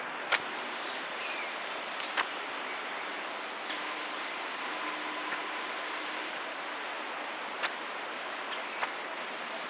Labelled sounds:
Stripe-headed Rhabdornis (Rhabdornis mystacalis)
- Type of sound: call
- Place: Pagbilao, Quezon, Calabarzon, Philippines
- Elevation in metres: 170
- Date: 1985-03-16 10:45
- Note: One high up in tree, at edge of primary forest